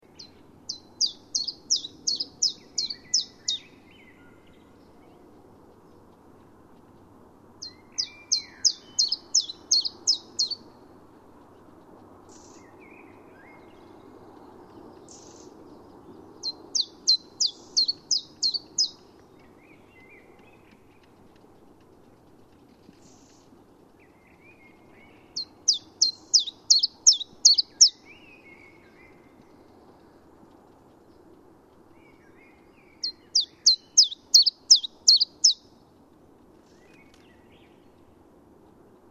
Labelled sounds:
Common Chiffchaff (Phylloscopus collybita)
- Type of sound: song
- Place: Port del Bruc, Anoia, Catalonia, Spain
- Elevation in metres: 650
- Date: 2016-04-10 08:38